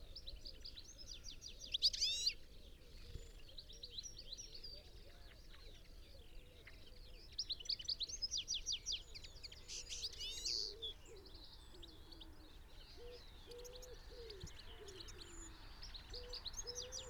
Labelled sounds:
European Goldfinch (Carduelis carduelis)
- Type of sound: call, flight call
- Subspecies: carduelis
- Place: Ryedale District (near Helperthorpe), North Yorkshire, England, United Kingdom
- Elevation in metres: 80
- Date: 2020-07-01 06:48